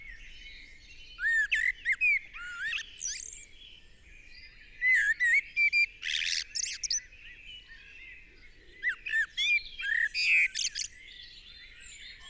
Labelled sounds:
Common Blackbird (Turdus merula)
- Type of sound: song
- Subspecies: merula
- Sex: male
- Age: adult
- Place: Ryedale District (near Helperthorpe), North Yorkshire, England, United Kingdom
- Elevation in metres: 80
- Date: 2020-04-09 06:32